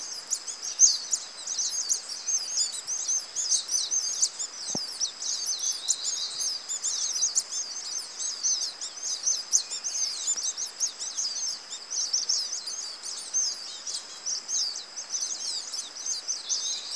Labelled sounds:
Hume's White-eye (Zosterops auriventer)
- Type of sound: call
- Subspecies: tahanensis
- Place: Old road area. Fraser's Hill (Bukit Fraser), Pahang, Malaysia
- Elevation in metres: 900
- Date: 2019-10-18 08:30
- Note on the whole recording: Group foraging in crown of understorey trees